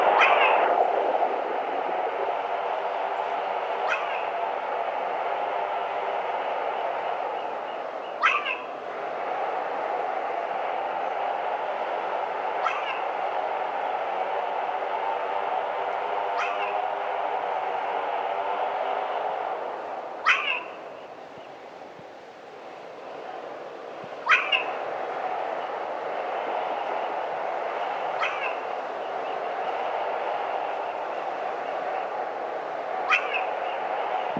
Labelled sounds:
Flores Crow (Corvus florensis)
- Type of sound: call
- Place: Mausambi - near Maurole, Kabupaten Ende, Nusa Tenggara Timur, Indonesia
- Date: 1998-08-31